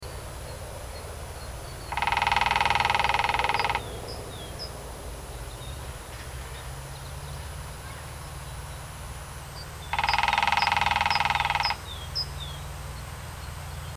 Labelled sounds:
Lesser Spotted Woodpecker (Dendrocopos minor)
- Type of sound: drumming
- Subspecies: comminutus
- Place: Wanstead Park, Greater London, United Kingdom
- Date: 2011-03-19 09:40